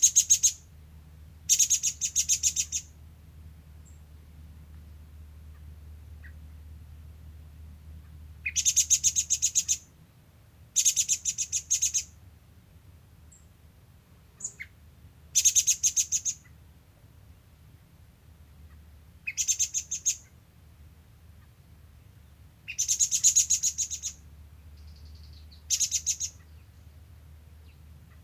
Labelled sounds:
Song Thrush (Turdus philomelos)
- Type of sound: alarm call